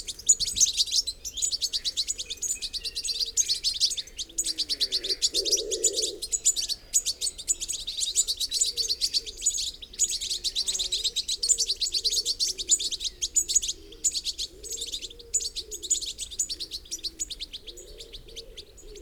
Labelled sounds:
European Goldfinch (Carduelis carduelis)
- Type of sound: call